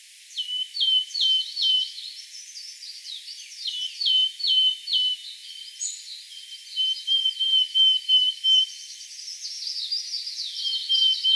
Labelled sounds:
Willow Tit (Poecile montanus)
- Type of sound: song
- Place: Rechka Mishiha village at Baikal Ringing Station, Tankhoy, Irkutsk, Russian Federation
- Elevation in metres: 461
- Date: 2018-06-01 04:35